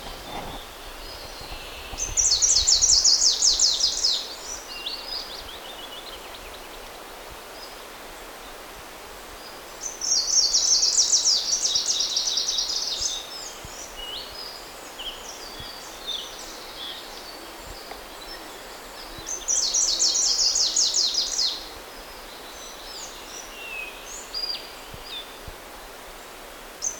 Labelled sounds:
Greenish Warbler (Phylloscopus trochiloides)
- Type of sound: song
- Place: Katthammarsvik, Gotland, Gotlands län, Sweden
- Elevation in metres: 0
- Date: 2018-05-21 09:30